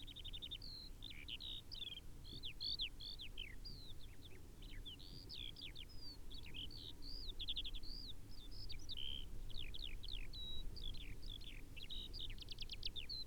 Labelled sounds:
Eurasian Skylark (Alauda arvensis)
- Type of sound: song